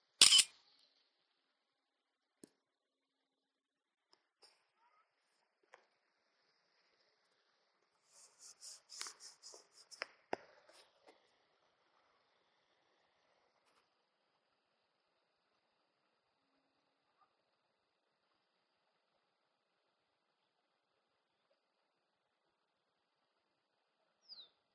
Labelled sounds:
Ruddy Shelduck (Tadorna ferruginea)
- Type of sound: call